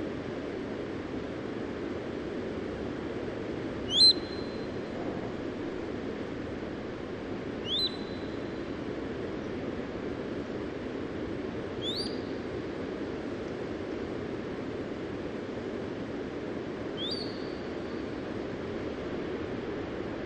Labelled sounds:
Samoan Starling (Aplonis atrifusca)